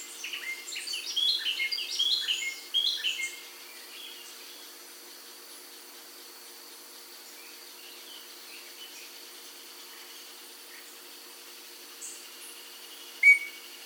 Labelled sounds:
Black-faced Antthrush (Formicarius analis)
- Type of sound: song